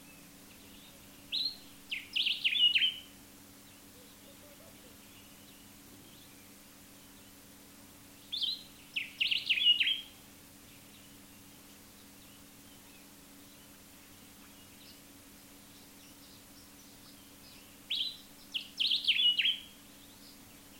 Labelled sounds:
Sombre Greenbul (Andropadus importunus)
- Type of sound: call, song
- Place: Grahamstown, Western District, Eastern Cape, South Africa
- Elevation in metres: 600
- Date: 2016-03-25 16:00
- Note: Bird seen calling from the top of a tree